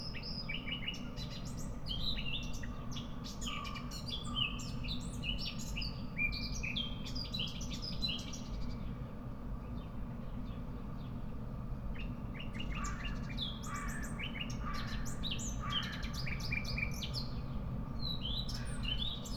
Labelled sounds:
Eurasian Blackcap (Sylvia atricapilla)
- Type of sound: song
- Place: Spreewaldplatz (Berlin) (near Berlin), Berlin, Germany
- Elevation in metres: 40
- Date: 2017-05-12 07:30